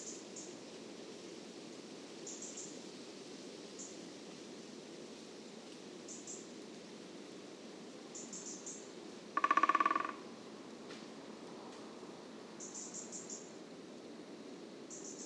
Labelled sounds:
Great Spotted Woodpecker (Dendrocopos major)
- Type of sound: drumming